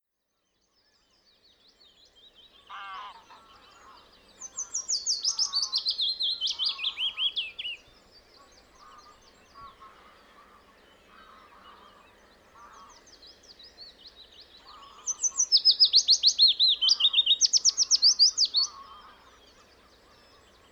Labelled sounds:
Willow Warbler (Phylloscopus trochilus)
- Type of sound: song
- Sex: male
- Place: Den Hoorn, Texel, North Holland, Netherlands
- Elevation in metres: 0
- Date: 2023-06-04 6:56